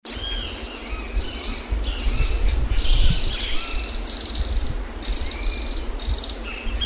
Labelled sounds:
Common Tody-Flycatcher (Todirostrum cinereum)
- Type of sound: song
- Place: Garça, São Paulo, Brazil
- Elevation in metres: 650
- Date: 2010-10-30 08:00